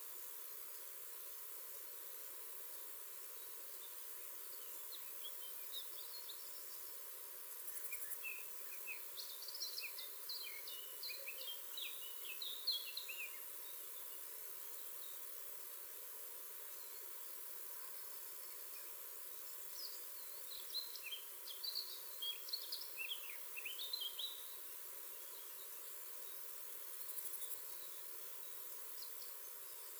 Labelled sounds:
Eurasian Blackcap (Sylvia atricapilla)
- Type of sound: song